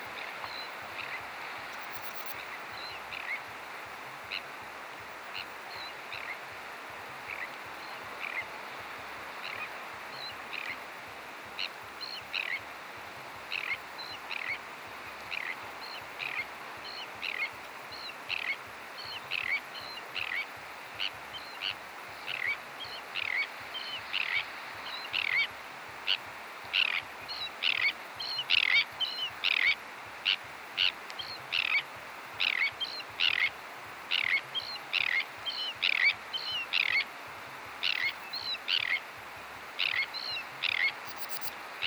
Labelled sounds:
Sandwich Tern (Thalasseus sandvicensis)
- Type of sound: flight call, nocturnal flight call
- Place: Ouessant, Finistère, Bretagne, France
- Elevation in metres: 30
- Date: 2020-08-17 01:00